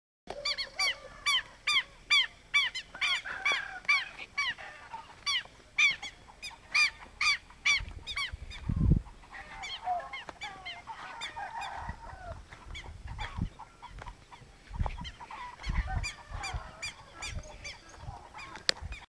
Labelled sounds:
Southern Lapwing (Vanellus chilensis)
- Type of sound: song
- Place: Serra Grande-Pão de Açúcar-alagoas-Brasil, Brazil
- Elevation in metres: 300
- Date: 2012-06-10 07:50
- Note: quero quero. Pé da serra